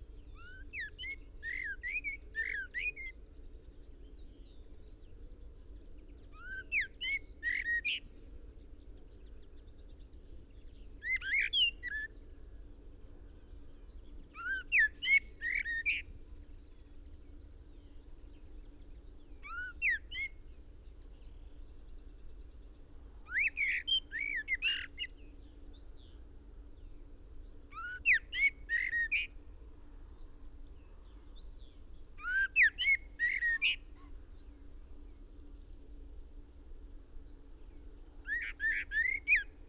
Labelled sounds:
Common Blackbird (Turdus merula)
- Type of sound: song